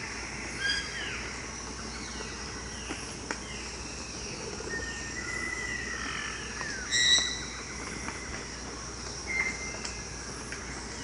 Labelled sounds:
White-bellied Parrot (Pionites leucogaster)